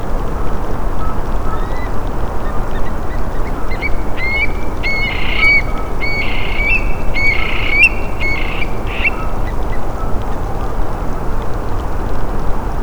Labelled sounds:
Eurasian Stone-curlew (Burhinus oedicnemus)
- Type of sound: nocturnal flight call
- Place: Arrondissement de Tulle (near Tulle), Corrèze, Nouvelle-Aquitaine, France
- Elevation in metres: 320
- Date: 2024-03-14 01:21
- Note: Enregistrement nocturne